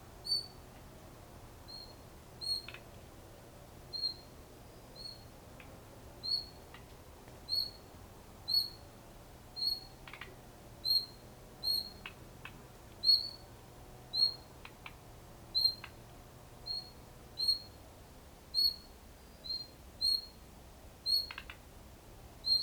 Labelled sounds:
Thrush Nightingale (Luscinia luscinia)
- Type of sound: alarm call